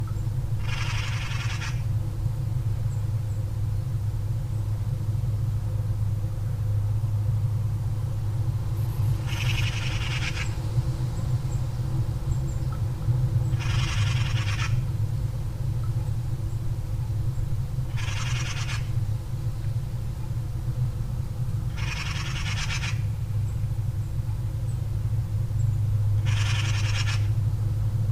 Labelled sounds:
Eurasian Magpie (Pica pica)
- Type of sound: call
- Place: Roosendaal, Roosendaal, Noord-Brabant, Netherlands
- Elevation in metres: 10
- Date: 2020-11-15 08:20